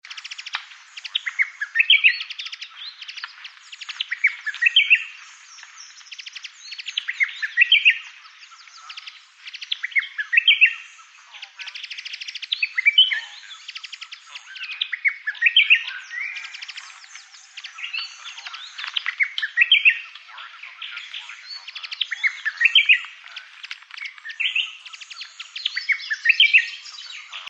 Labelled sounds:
Archbold's Newtonia (Newtonia archboldi)
- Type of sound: call
- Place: Ifaty (Mossa park), ca 26 km N of Toliara, Toliara Prov., Madagascar
- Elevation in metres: 20
- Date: 2010-11-06 5:19